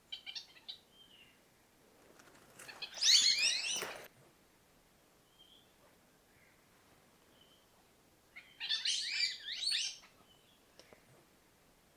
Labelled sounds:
Scimitar-winged Piha (Lipaugus uropygialis)
- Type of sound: posible lek